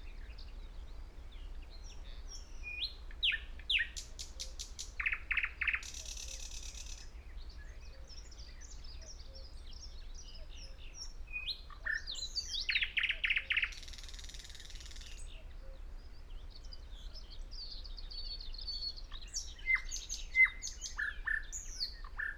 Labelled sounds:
Thrush Nightingale (Luscinia luscinia)
- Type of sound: song